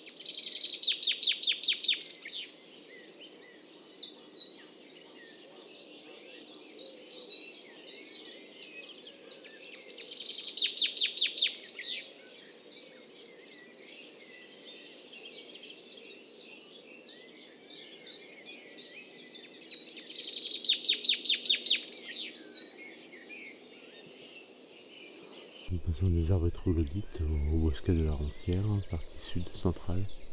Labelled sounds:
Common Chaffinch (Fringilla coelebs)
- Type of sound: song